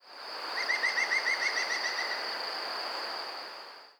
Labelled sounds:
Iberian Green Woodpecker (Picus sharpei)
- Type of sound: song
- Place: Cazeaux-de-Larboust, Haute-Garonne, Occitanie, France
- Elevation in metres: 1100
- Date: 2018-06-02 15:40
- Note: Same bird as XC565653. High-pass filtered